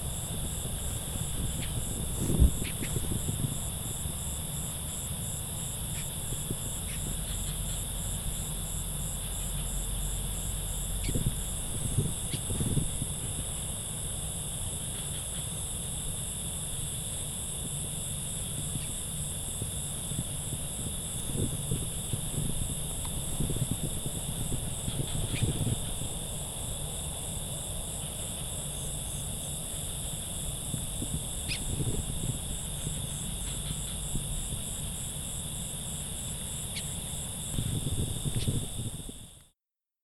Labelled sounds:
Pin-tailed Snipe (Gallinago stenura)
- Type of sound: flight call